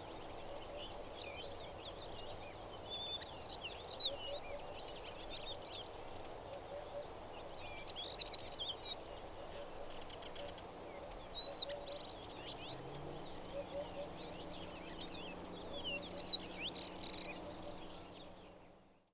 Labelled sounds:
Spectacled Warbler (Curruca conspicillata)
- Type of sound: song